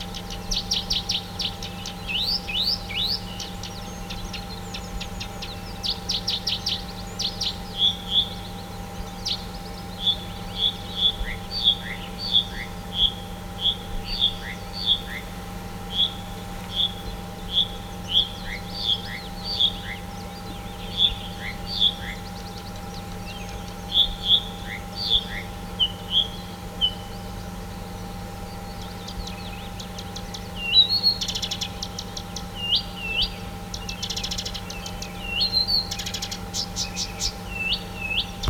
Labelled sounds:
Blyth's Reed Warbler (Acrocephalus dumetorum)
- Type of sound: song